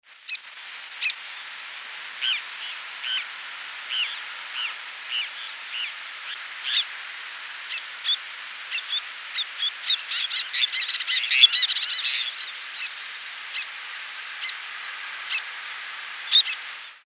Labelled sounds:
Peruvian Tern (Sternula lorata)
- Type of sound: call
- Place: Rio Loa, II Region, Chile
- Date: 1997-11-23